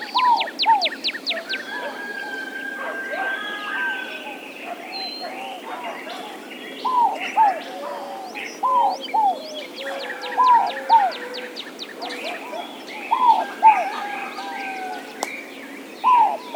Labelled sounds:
Inca Dove (Columbina inca)